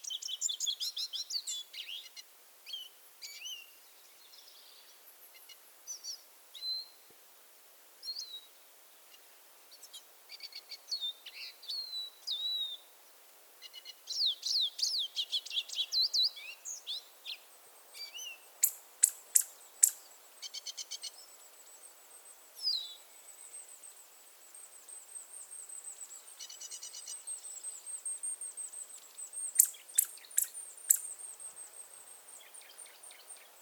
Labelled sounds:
Lesser Goldfinch (Spinus psaltria)